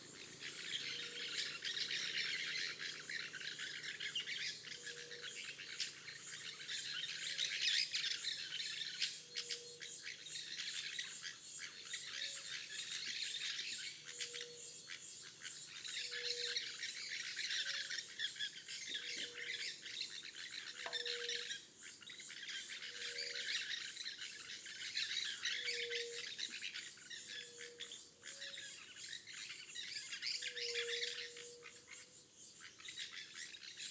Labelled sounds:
Golden-winged Parakeet (Brotogeris chrysoptera)
- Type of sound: group song
- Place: Guayaramerin (near Guayaramerín), Vaca Diez, Beni Department, Bolivia
- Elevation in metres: 130
- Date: 2023-09-10 08:38
- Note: About 15 Golden-winged Parakeets were feeding in fruiting tree